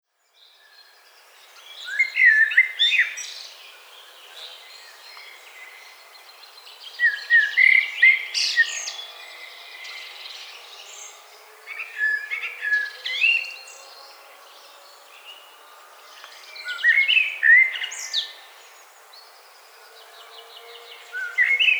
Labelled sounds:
Common Blackbird (Turdus merula)
- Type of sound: song
- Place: Naturpark Stromberg-Heuchelberg, Baden-Württemberg, Germany
- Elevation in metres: 340
- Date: 2015-04-24